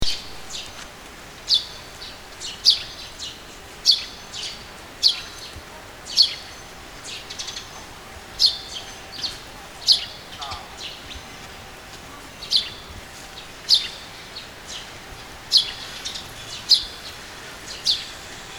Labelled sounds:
Eurasian Tree Sparrow (Passer montanus)
- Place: Department of Lifescience, National Taiwan University, Taipei, Taiwan
- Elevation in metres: 15
- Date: 2011-03-19 10:10